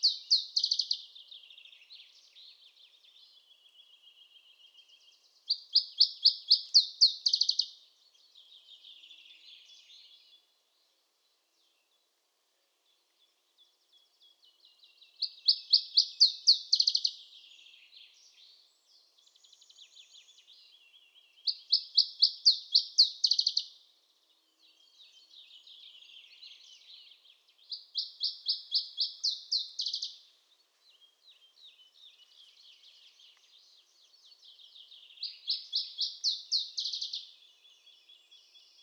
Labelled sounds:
Iberian Chiffchaff (Phylloscopus ibericus)
- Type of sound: song